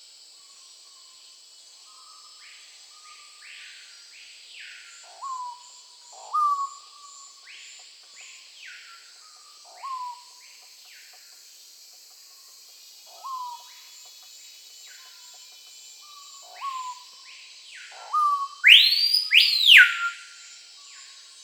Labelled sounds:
Screaming Piha (Lipaugus vociferans)
- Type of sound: song